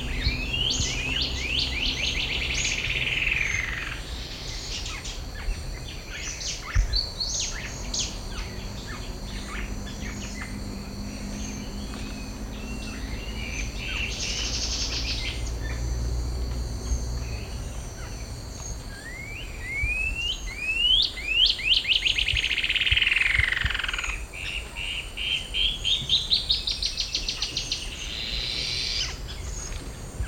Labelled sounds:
Cinereous Antshrike (Thamnomanes caesius)
- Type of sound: song